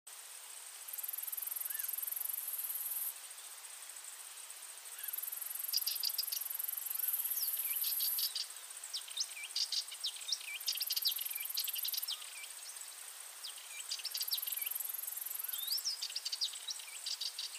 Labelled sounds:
Sardinian Warbler (Curruca melanocephala)
- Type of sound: call, song
- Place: bollullos par del condado, huelva, andalucía, Spain
- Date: 2016-06-25